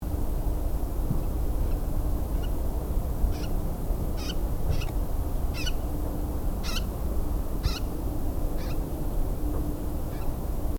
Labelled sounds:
Wilson's Snipe (Gallinago delicata)
- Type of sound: call
- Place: Wood Buffalo (near Fort McMurray), Division No. 16, Alberta, Canada
- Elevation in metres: 260
- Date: 2015-06-28 22:00
- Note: main sound in recording. gull/shorebird?